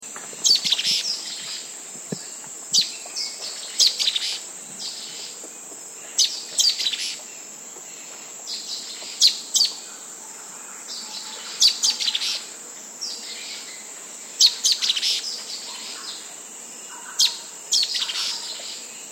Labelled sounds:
Social Flycatcher (Myiozetetes similis)
- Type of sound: song
- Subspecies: similis
- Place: Behind the aserraderos, Riberalta, Beni, Bolivia
- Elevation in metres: 135
- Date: 1995-06-14 9:30